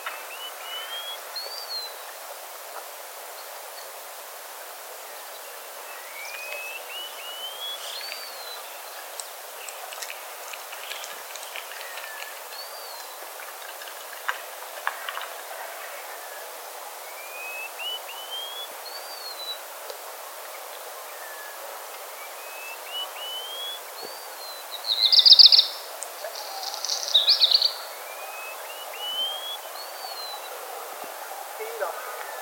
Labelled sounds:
Wallcreeper (Tichodroma muraria)
- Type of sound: song